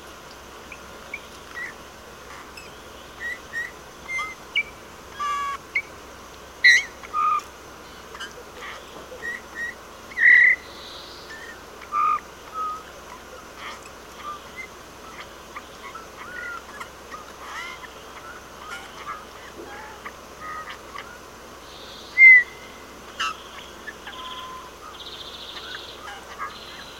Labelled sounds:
Eurasian Bullfinch (Pyrrhula pyrrhula)
- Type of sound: subsong